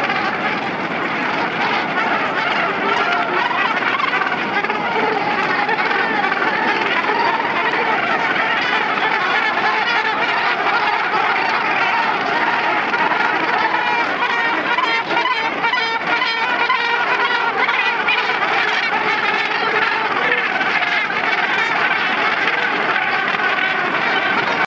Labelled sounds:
Cape Gannet (Morus capensis)
- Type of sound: colony with thousands calling